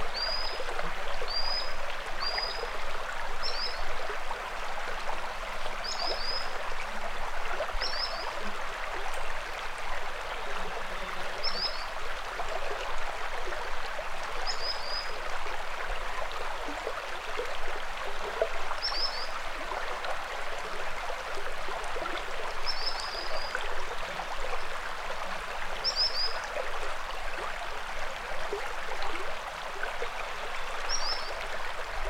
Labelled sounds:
Common Sandpiper (Actitis hypoleucos)
- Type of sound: alarm call